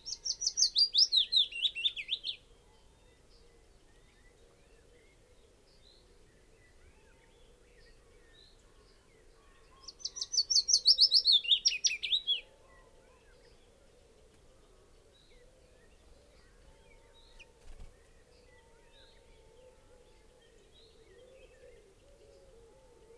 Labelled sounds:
Willow Warbler (Phylloscopus trochilus)
- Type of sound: song